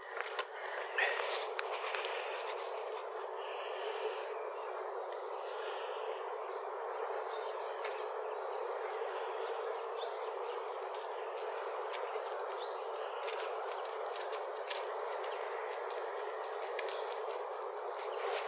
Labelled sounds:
European Robin (Erithacus rubecula)
- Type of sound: call
- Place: Bobingen / Schwettinger -in Bayern, Germany
- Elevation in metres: 516
- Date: 2018-10-15
- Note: in smaller mixed forest... [here also at a tree nursey] -- by walk of me {moved with my rollator} ... time/day now: Monday 15.10.2018--...morning ..xx a.m..MEZ . place: (( KUSApoleWOIDmitTEbisWertac15,4km-3F )) . here: ... [month10!!-year2018-walks-µ] .... all birds of this 15.10.18 walkingtour in octob. 18 see here . ..... Plus some other walks in this wood area in October 2018..see here . ... background noise: traffic -- forestry worker -- aircraft -- my rollator -- .. handling with my DM 550